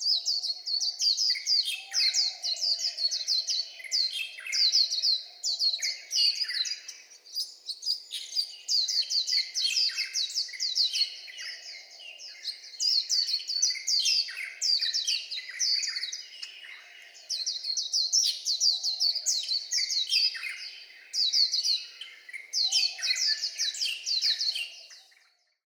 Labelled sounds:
Swinhoe's White-eye (Zosterops simplex)
- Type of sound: dawn song